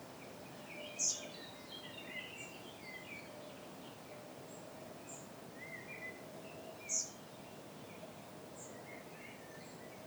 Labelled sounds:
Spotted Flycatcher (Muscicapa striata)